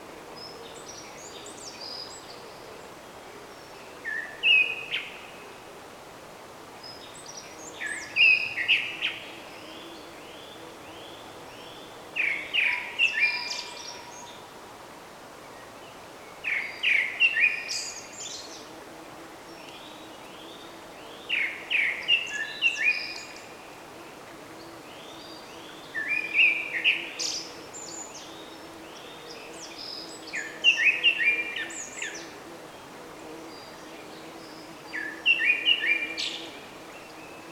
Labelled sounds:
Grey-backed Thrush (Turdus hortulorum)
- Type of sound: song